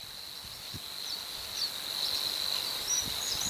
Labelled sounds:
Savi's Warbler (Locustella luscinioides)
- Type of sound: song
- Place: Lelystad, Lelystad, Flevoland, Netherlands
- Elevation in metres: 0
- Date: 2012-04-15 16:00